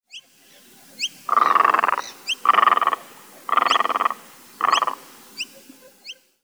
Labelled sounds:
Great Egret (Ardea alba)
- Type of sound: call
- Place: Bushwillow Estate, Vaalkop Dam Nature Reserve, near Beestekraal, North West, South Africa
- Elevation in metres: 1000
- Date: 2015-12-31 17:30
- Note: White-faced Whistling Ducks in the background